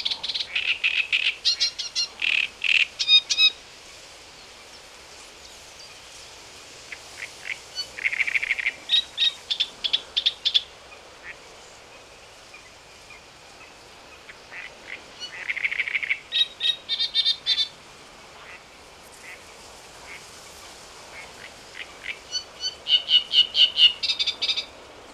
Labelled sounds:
Great Reed Warbler (Acrocephalus arundinaceus)
- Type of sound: song